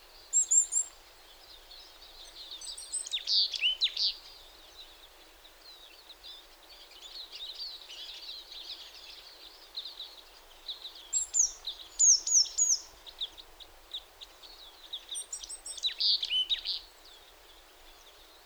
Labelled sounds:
Willow Tit (Poecile montanus)